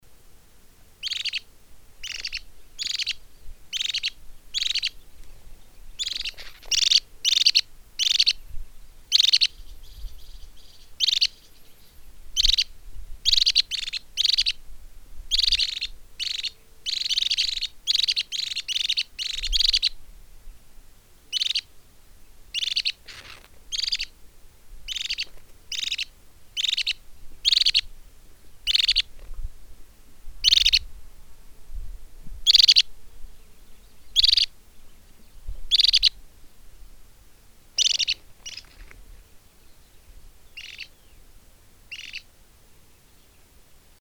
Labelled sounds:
Rufous-sided Pygmy Tyrant (Euscarthmus rufomarginatus)
- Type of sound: call, flight call
- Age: adult
- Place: Palmeiras Cerrado, Brazil
- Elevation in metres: 1200
- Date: 2020-08-21 07:00